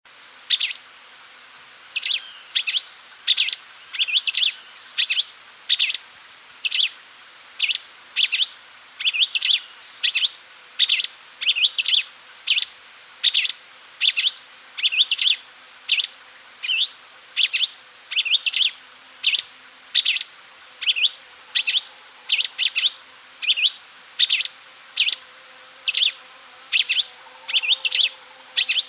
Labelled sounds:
Silver-beaked Tanager (Ramphocelus carbo)
- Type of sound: song
- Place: Rio Araguaia, Parque Estadual do Cantão, Pium, Tocantins, Brazil
- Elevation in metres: 170
- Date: 2000-01-26 6:00
- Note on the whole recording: DCB 305-9